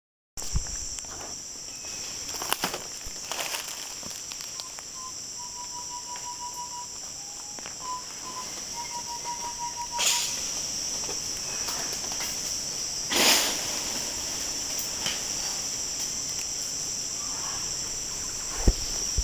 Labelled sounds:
Rufous-and-white Wren (Thryophilus rufalbus)
- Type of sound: song
- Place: Arrecifales, Cumaribo, Vichada, Colombia
- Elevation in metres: 120
- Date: 2021-03-06 08:00